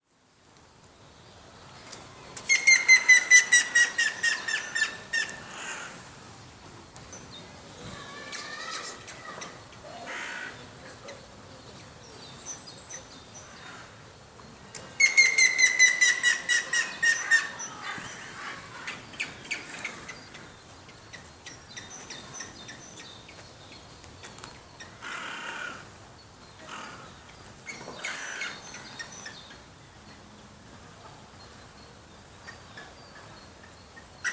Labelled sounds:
Grey-headed Woodpecker (Picus canus)
- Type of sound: song
- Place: Wrocław Voivodeship (near Wrocław), Wrocław, Dolnośląskie, Poland
- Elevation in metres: 120
- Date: 2015-05-29 12:30